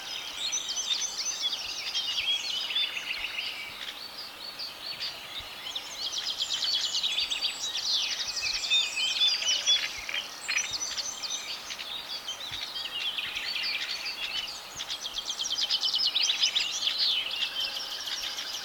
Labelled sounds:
Great Reed Warbler (Acrocephalus arundinaceus)